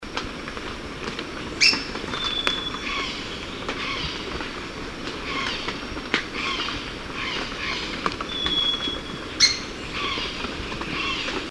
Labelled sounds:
White-throated Spadebill (Platyrinchus mystaceus)
- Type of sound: call
- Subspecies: albogularis
- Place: Pichincha: Río Guaycuyacu, Ecuador
- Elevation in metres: 775
- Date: 1991-08-25 07:01